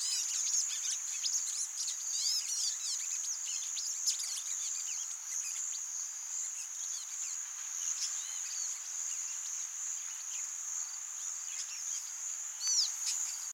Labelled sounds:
Nile Valley Sunbird (Hedydipna metallica)